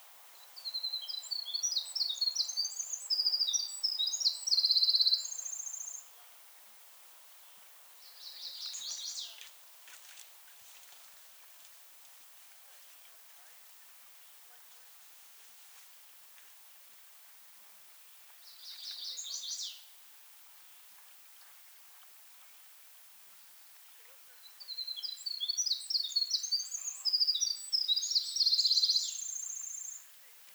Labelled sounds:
Winter Wren (Troglodytes hiemalis)
- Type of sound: song
- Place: Lookout Trail (near Sproule Township), Nipissing District, Ontario, Canada
- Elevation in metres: 460
- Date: 2023-05-27 10:00